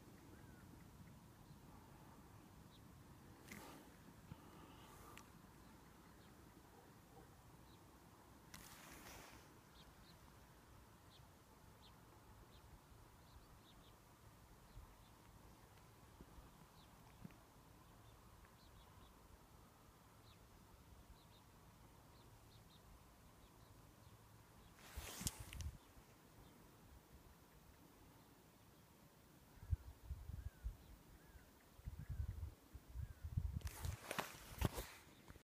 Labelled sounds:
Richard's Pipit (Anthus richardi)
- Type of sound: flight call